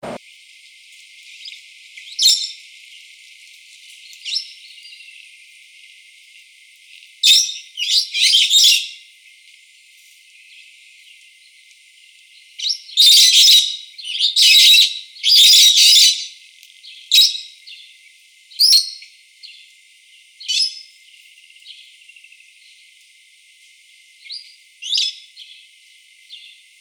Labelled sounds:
Brown-headed Parrot (Poicephalus cryptoxanthus)
- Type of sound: call
- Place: Mopani area, Kruger National Park, Limpopo, South Africa
- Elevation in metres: 340
- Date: 2020-02-25 17:00
- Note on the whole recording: Parrots calling while feeding on flowers of Kirkia acuminata inside the rest camp grounds